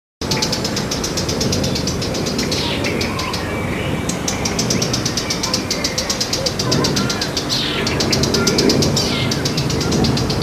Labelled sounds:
Eurasian Blackcap (Sylvia atricapilla)
- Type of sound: alarm call
- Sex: male
- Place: Gete, Bremen, Germany
- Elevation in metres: 10
- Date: 2023-06-14 15:30